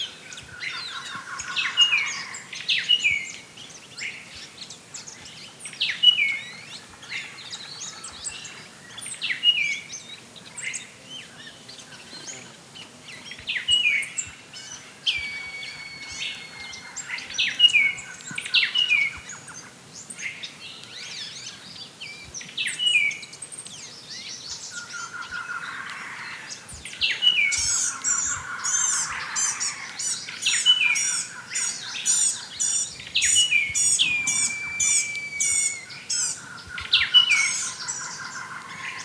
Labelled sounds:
Blue-grey Gnatcatcher (Polioptila caerulea)
- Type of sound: song
- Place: Playa de Oro Road, Colima, Mexico
- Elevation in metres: 0
- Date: 2002-03-28 09:30
- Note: ID certainty 100%. (Archiv. tape 143 side A track 45 seq. C)